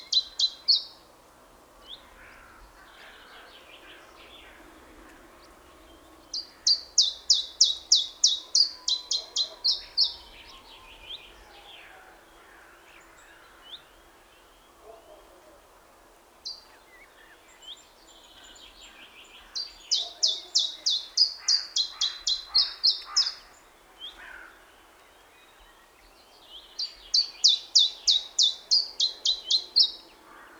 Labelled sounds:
Common Chiffchaff (Phylloscopus collybita)
- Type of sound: song